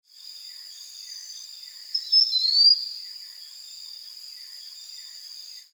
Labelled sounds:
Mountain Wagtail (Motacilla clara)
- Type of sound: flight call
- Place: The Neck, Bwindi NP, Kinkiizi, Kanungu, Western Region, Uganda
- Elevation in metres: 1500
- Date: 2015-02-28 16:32